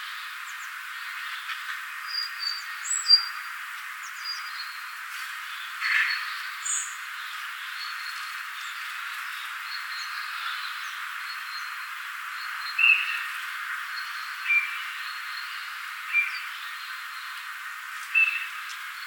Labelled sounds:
Great Tit (Parus major)